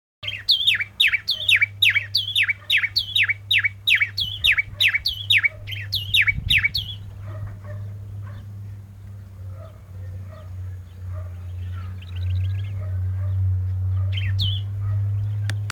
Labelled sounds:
Long-billed Wren (Cantorchilus longirostris)
- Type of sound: song
- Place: Assentamentos no pé da Serra Grande-Pão de Açúcar-alagoas-Brasil, Brazil
- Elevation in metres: 200
- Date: 2012-07-14 11:19
- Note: A medida que se avança mata adentro se encontra outros sons diferentes d cantos desse incrível pássaro